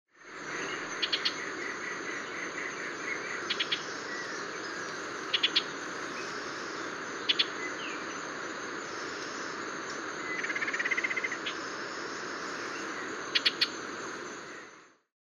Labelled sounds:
Lowland Tiny Greenbul (Phyllastrephus debilis)
- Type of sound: call
- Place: East Usambara lowland forest, Tanga, Tanzania
- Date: 2019-11-03 16:30